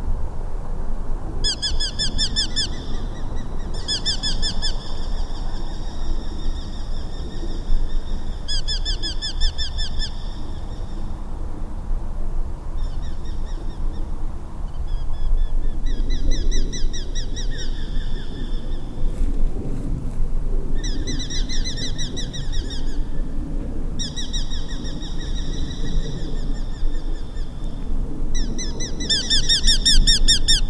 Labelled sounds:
Eurasian Hobby (Falco subbuteo)
- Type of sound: begging call